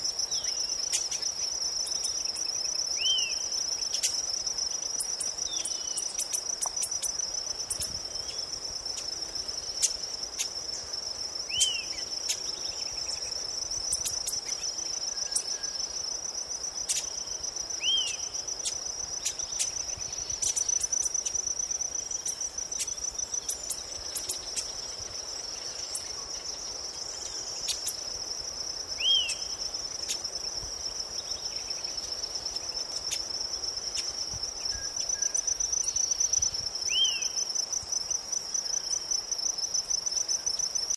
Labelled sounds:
Blue-necked Tanager (Stilpnia cyanicollis)
- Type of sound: call
- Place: Pachicutza, El Pangui, Zamora Chinchipe, Ecuador
- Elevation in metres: 1600
- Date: 2013-04-06 11:00